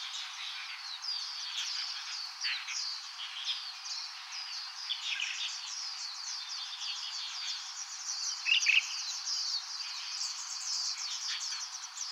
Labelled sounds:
Light-vented Bulbul (Pycnonotus sinensis)